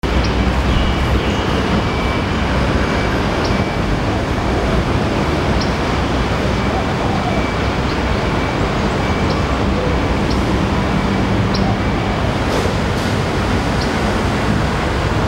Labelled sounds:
Javan Munia (Lonchura leucogastroides)
- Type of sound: call
- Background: Spotted Dove (Streptopelia chinensis)
- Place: Kovan HDB carpark, Singapore
- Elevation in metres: 20
- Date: 2016-11-12 08:30